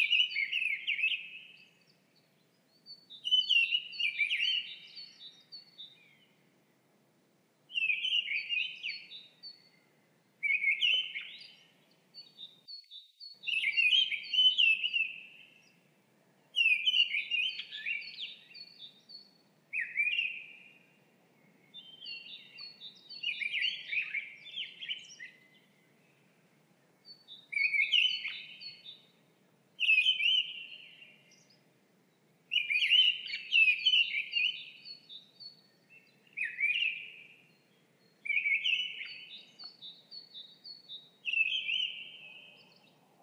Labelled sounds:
Mistle Thrush (Turdus viscivorus)
- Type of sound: song